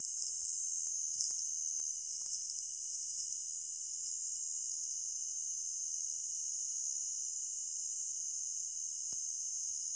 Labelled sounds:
Pacific Ducetia (Ducetia japonica)
- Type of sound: calling song
- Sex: male
- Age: adult
- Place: Queensland, Daintree (Cape Tribulation) National Park: Lync Heaven, Australia
- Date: 1997-10-31
- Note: Filename: duja9708.wav; tape: Fuji JP-IIx IECII/TypeII High (CrO2); tape no.: S4/1997.; night